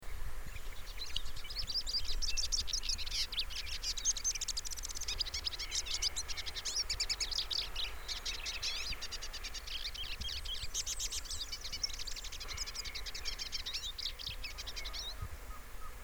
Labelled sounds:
Hooded Siskin (Spinus magellanicus)
- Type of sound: song
- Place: Forestal Belga (Cruce Caballero), San Pedro, Misiones, Argentina
- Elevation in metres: 420
- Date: 2019-10-14 10:00
- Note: BLL524-12 "AVES ARGENTINAS/AOP Inventario Fauna"